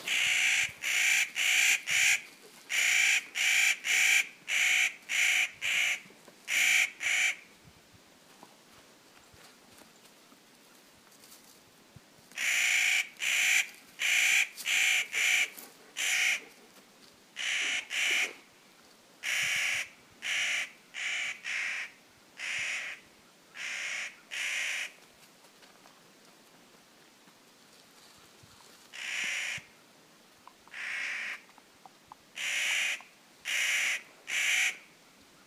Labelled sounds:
Clark's Nutcracker (Nucifraga columbiana)
- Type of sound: call
- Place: Pinewood Springs, Larimer County, Colorado, United States
- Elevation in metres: 2000
- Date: 2017-01-15 12:32
- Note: Group of six CLNU were sitting in a Ponderosa Pine just calling away